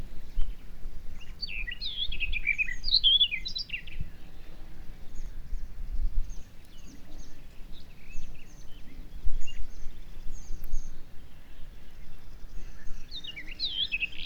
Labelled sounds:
Barred Warbler (Curruca nisoria)
- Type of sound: song
- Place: Brandenburg (near Gartz (Oder)), Gryfino County, Brandenburg, Germany
- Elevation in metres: 0
- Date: 2017-05-13 07:30